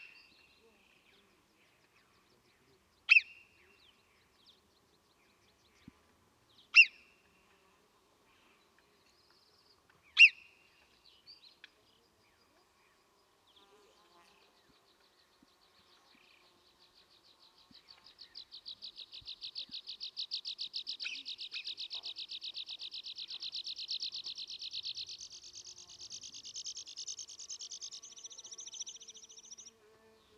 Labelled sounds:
Water Pipit (Anthus spinoletta)
- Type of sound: song